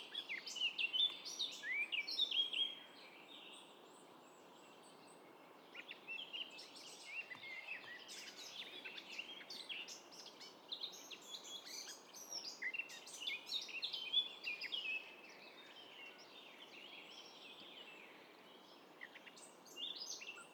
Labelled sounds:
Eurasian Blackcap (Sylvia atricapilla)
- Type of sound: song